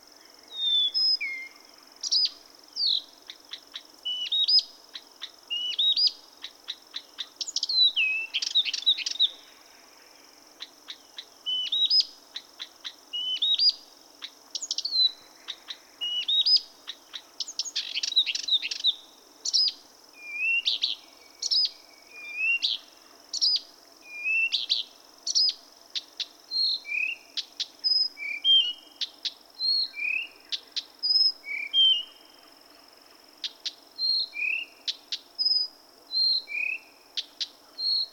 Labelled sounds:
Blyth's Reed Warbler (Acrocephalus dumetorum)